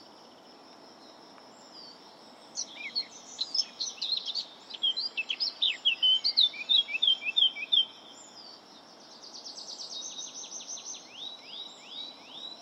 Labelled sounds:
Eurasian Blackcap (Sylvia atricapilla)
- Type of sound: song